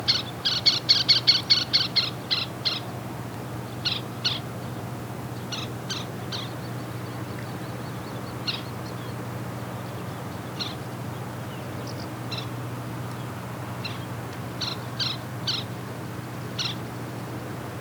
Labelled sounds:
Little Tern (Sternula albifrons)
- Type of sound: call, flight call
- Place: Salinas da Ribeira do Almargem, Tavira, Faro, Portugal
- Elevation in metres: 0
- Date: 2020-05-20 20:36